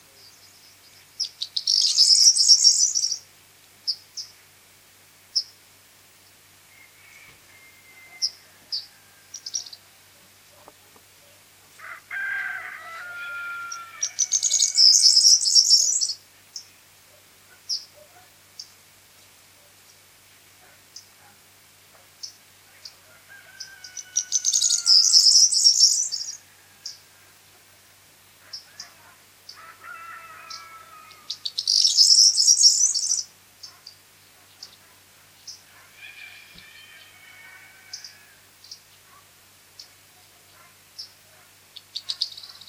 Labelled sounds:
Corn Bunting (Emberiza calandra)
- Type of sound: song